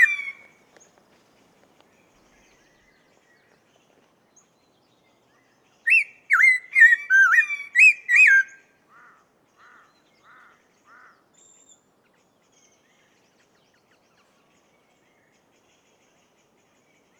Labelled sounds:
Spotted Laughingthrush (Ianthocincla ocellata)
- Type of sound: song